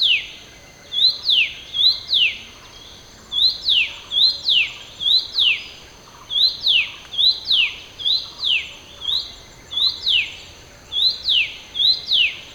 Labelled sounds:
Buff-breasted Babbler (Pellorneum tickelli)
- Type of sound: song